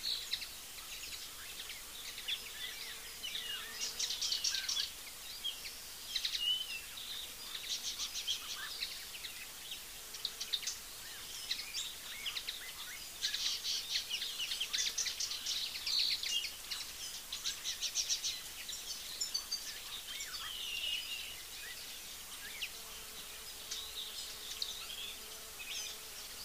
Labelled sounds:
Common Linnet (Linaria cannabina)